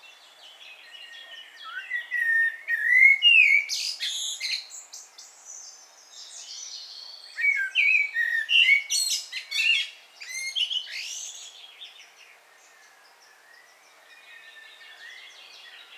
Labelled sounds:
Common Blackbird (Turdus merula)
- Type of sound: song